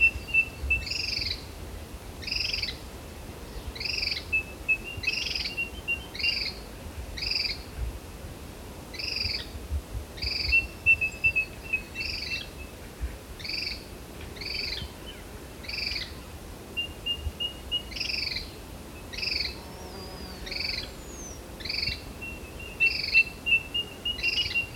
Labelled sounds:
Brown-rumped Tapaculo (Scytalopus latebricola)
- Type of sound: call